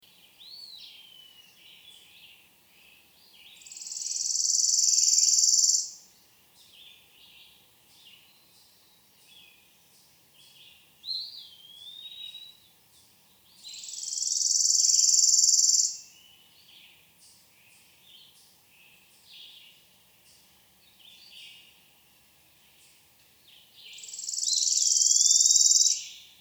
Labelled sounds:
Worm-eating Warbler (Helmitheros vermivorum)
- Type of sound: song
- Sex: male
- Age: adult
- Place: Skinner State Park (near Hadley), Hampshire County, Massachusetts, United States
- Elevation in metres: 280
- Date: 2020-06-02 07:30